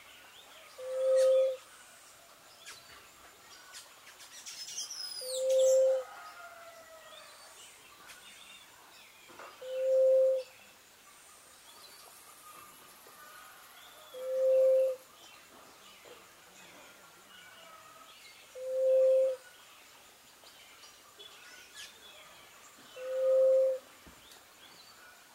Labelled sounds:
Grey-fronted Dove (Leptotila rufaxilla)
- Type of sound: song